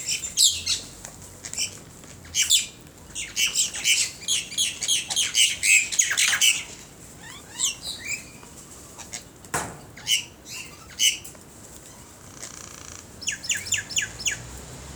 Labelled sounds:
Australian White Ibis (Threskiornis molucca)
- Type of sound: call